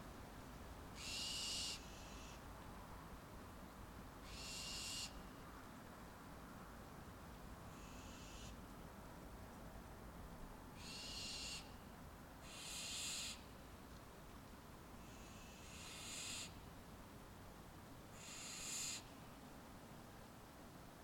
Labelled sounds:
Western Barn Owl (Tyto alba)
- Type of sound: begging call